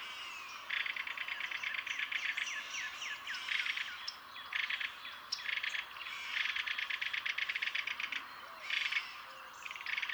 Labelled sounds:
Belted Kingfisher (Megaceryle alcyon)